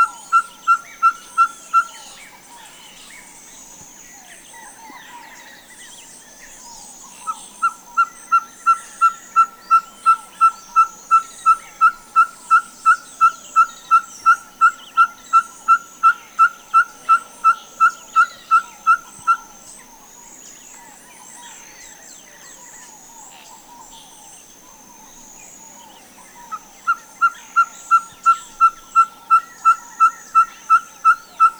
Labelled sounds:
Ferruginous Pygmy Owl (Glaucidium brasilianum)
- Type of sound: canto